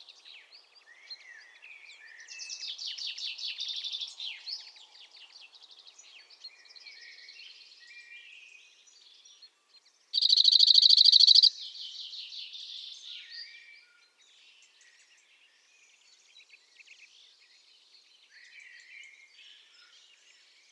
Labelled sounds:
Cirl Bunting (Emberiza cirlus)
- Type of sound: song